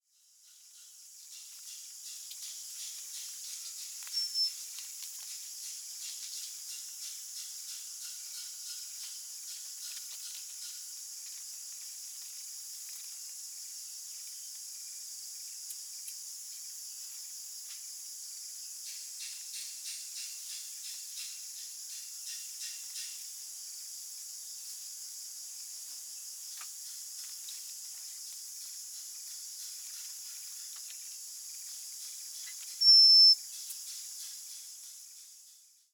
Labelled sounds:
White-crowned Forktail (Enicurus leschenaulti)
- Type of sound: call
- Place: Seribu Riam, Murung Raya, Central Kalimantan, Indonesia
- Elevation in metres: 850
- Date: 2014-04-18 16:00